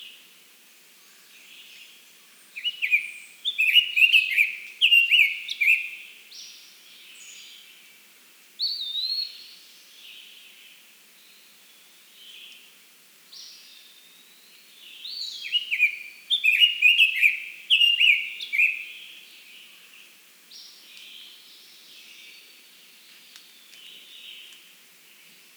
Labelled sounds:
Summer Tanager (Piranga rubra)
- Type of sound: song